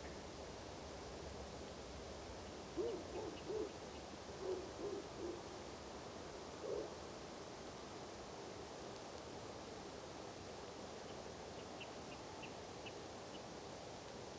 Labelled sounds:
Water Rail (Rallus aquaticus)
- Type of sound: nocturnal flight call